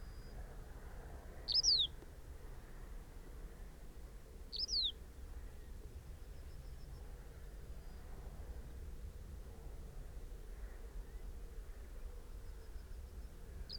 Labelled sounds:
Eurasian Skylark (Alauda arvensis)
- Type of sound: song
- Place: Ryedale District (near West Lutton), North Yorkshire, England, United Kingdom
- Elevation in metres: 120
- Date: 2015-07-23 06:29
- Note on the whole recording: Skylark song ... not filtered ... parabolic ... bird singing from a potato plant